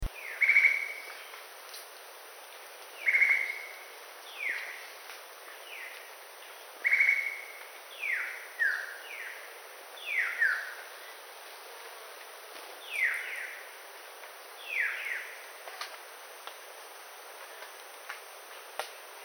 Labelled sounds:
Cayenne Jay (Cyanocorax cayanus)
- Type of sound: call
- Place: Capuchinbird Road, Bolivar, Venezuela
- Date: 2007-01-02 14:20